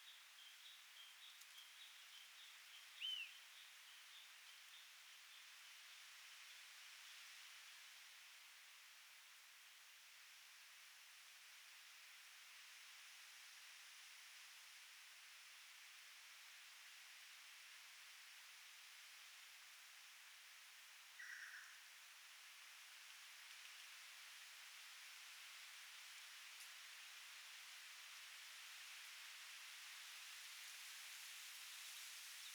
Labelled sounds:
Chilean Elaenia (Elaenia chilensis)
- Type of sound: call, song
- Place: Puerto Varas, Llanquihue Province, Los Lagos, Chile
- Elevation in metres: 480
- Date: 2017-11-23 14:30